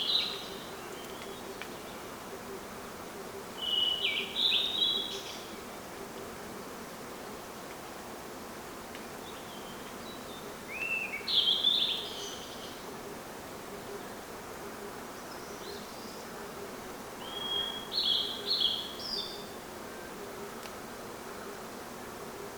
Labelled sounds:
Yellow-rumped Flycatcher (Ficedula zanthopygia)
- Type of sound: song